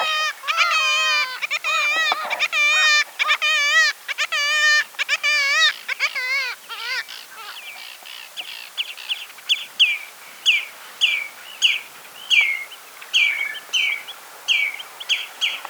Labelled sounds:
Black-legged Kittiwake (Rissa tridactyla)
- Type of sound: call
- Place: Flatey Island, Iceland
- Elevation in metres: 0
- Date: 2018-07-17 12:00